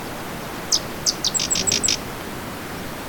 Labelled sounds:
Sedge Wren (Cistothorus stellaris)
- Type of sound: song
- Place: Manitoba, Douglas marsh, Canada
- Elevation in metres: 370
- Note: One song